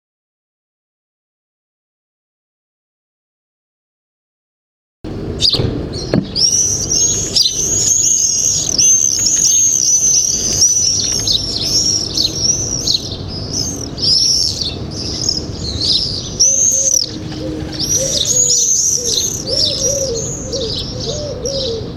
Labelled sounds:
Common Swift (Apus apus)
- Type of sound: flight call
- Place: Arrondissement d'Angers (near Écouflant), Maine-et-Loire, Pays de la Loire, France
- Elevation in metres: 20
- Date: 2022-07-15 08:30